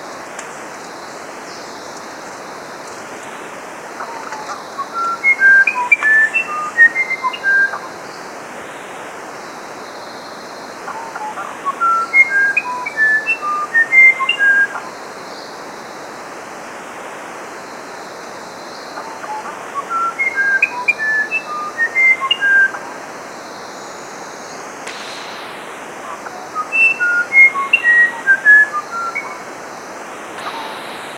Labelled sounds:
Musician Wren (Cyphorhinus arada)
- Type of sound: song